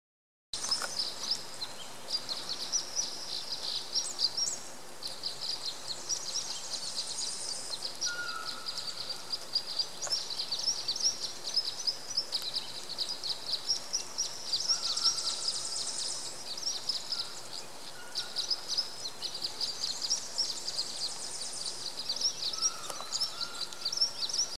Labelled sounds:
Red Crossbill (Loxia curvirostra)
- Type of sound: song
- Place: Tongass National Forest (near Yakutat), Yakutat, Alaska, United States
- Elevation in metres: 20
- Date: 2014-06-30 12:00
- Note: This recording was made with Panasonic Lumix camera video. MP4 File was converted to .mpe using Zamzar file conversion service. Group of crossbills were singing in cone-laden spruce about 10 m up at edge of the US Forest Service parking lot. A big conifer cone crop was attracting hundreds of crossbills into the area. This flock was a mix of adult males and females, as well as more dull perhaps second year or potentially even hatch year birds. No young juveniles were observed. Back ground squeaks are likely from a near by mechanic's shop